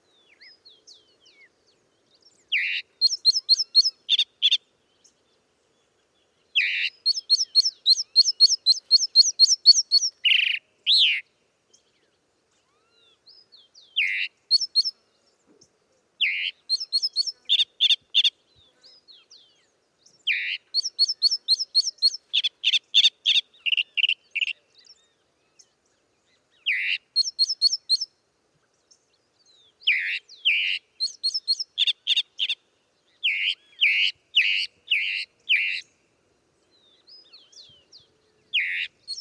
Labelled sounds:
Chalk-browed Mockingbird (Mimus saturninus)
- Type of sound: song